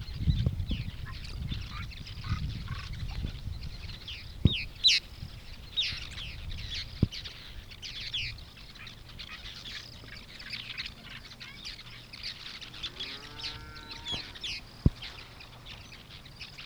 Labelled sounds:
South African Cliff Swallow (Petrochelidon spilodera)
- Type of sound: call
- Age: adult
- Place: Shoongezight Cliffswallow colony, Jagersfontein rd, BloemfonteinFree State, South Africa
- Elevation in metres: 1300
- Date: 2024-03-03 07:30
- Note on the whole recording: At breeding colony